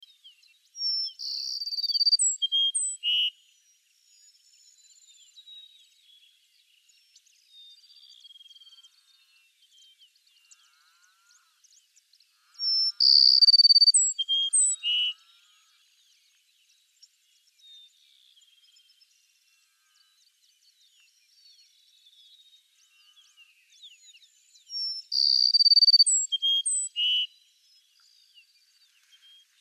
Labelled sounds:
Cassin's Sparrow (Peucaea cassinii)
- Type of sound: song
- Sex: male
- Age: adult
- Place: Las Cienegas National Conservation Area (Empire Gulch), Pima County, Arizona, United States
- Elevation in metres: 1400
- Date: 2019-08-16 05:30
- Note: before sunrise with large moon